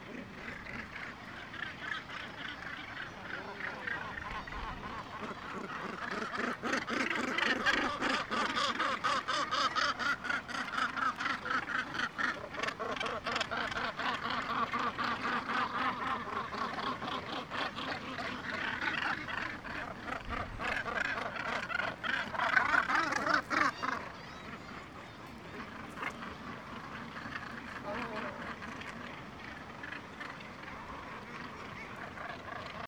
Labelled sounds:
Northern Gannet (Morus bassanus)
- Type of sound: call